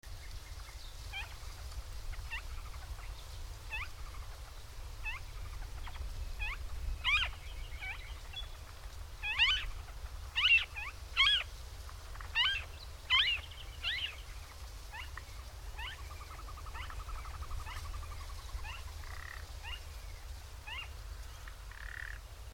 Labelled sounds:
Western Marsh Harrier (Circus aeruginosus)
- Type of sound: call, flight call
- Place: laguna del rincón, córdoba, andalucía, Spain
- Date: 2017-04-10